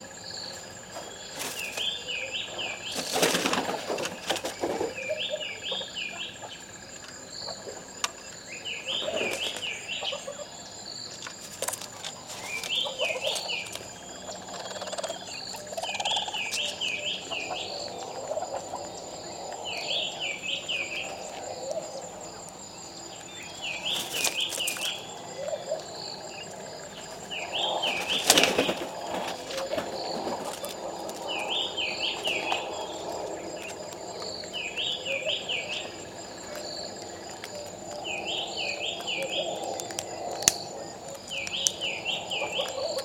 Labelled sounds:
White-browed Scrub Robin (Cercotrichas leucophrys)
- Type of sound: call
- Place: Hoedspruit, South Africa
- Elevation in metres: 550
- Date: 2021-02-04 06:00